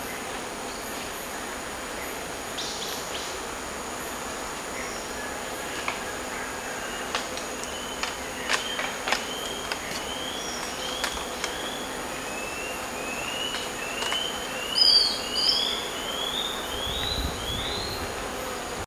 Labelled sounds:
Ruddy-tailed Flycatcher (Terenotriccus erythrurus)
- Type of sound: song